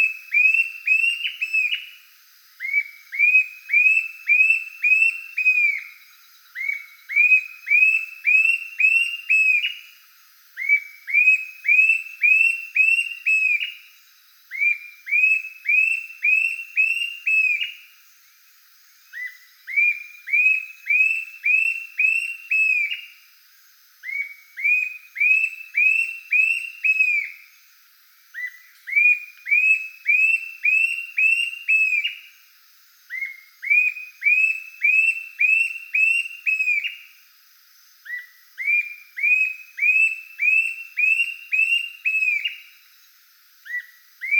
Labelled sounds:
Grey-hooded Attila (Attila rufus)
- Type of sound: song